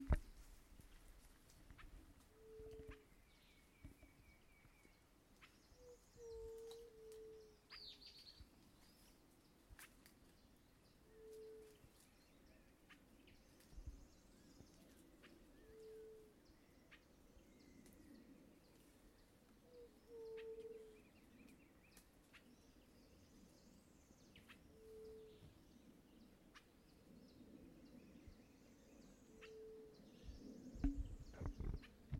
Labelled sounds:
Grey-fronted Dove (Leptotila rufaxilla)
- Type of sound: call, song
- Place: Departamento de Cerro Largo, Uruguay
- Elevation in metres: 70
- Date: 2017-10-19 07:00
- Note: Habitat type: Riparian Forest